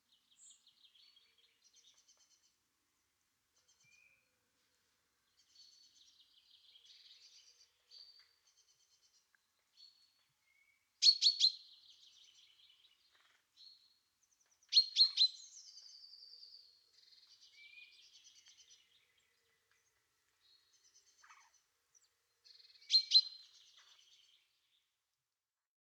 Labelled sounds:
Eurasian Jay (Garrulus glandarius)
- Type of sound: call